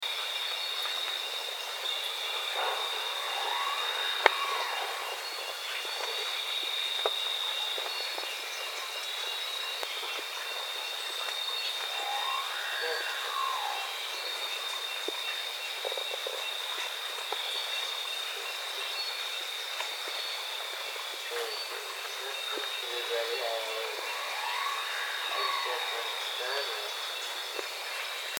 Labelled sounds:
Wattled Guan (Aburria aburri)
- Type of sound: song
- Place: Camp one, Tanager camp, Ucayali Region, Peru
- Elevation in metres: 1700
- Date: 2013-09-30 04:22
- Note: Sorry for the crappy recording (record shot), from tent. Highpass 250Hz, volume up, intervals shortened